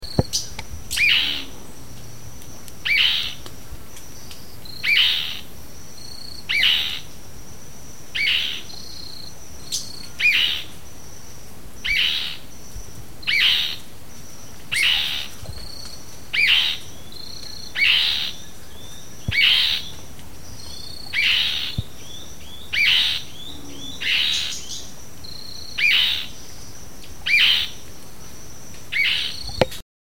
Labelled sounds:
White-browed Antbird (Myrmoborus leucophrys)
- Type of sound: call
- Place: Alta Floresta, Mato Grosso, Brazil
- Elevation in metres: 260
- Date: 2013-10-10 10:30